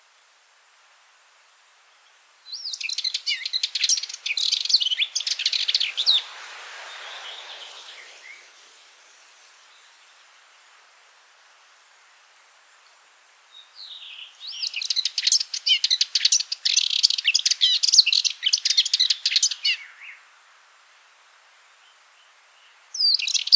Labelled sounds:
Western Subalpine Warbler (Curruca iberiae)
- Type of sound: song
- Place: Mourèze, Hérault, Occitanie, France
- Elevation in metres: 280
- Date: 2017-05-08 09:00